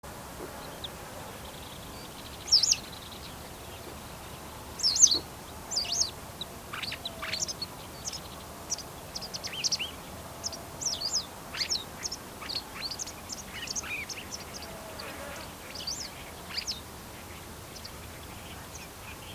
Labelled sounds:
White Wagtail (Motacilla alba)
- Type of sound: call
- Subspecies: alba
- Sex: male
- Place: Karaulbazar District, Bukhara Province, Uzbekistan
- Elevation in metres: 220
- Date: 2014-05-08 06:30